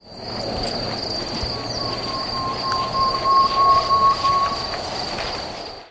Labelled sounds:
Tepui Antpitta (Myrmothera simplex)
- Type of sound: song
- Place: La Escalera, Bolívar, Venezuela
- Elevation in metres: 1400
- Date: 2015-02-12 05:30